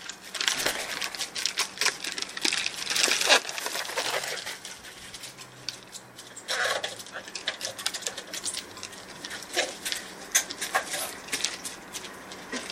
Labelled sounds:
Hooded Crow (Corvus cornix)